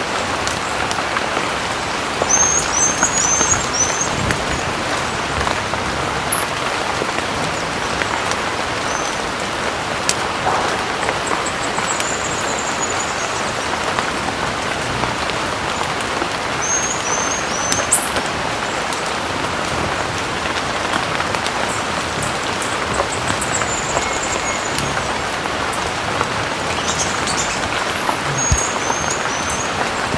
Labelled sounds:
White-tailed Tyrannulet (Mecocerculus poecilocercus)
- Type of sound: song